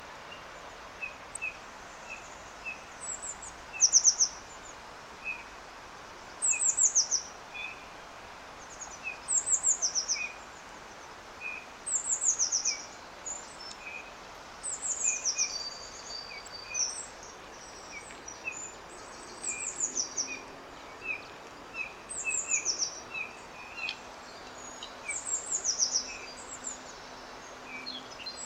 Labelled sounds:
Eurasian Bullfinch (Pyrrhula pyrrhula)
- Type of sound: flight call
- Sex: female, male
- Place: Estuário do Âncora, Caminha, Viana do Castelo, Portugal
- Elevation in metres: 0
- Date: 2024-03-24 09:45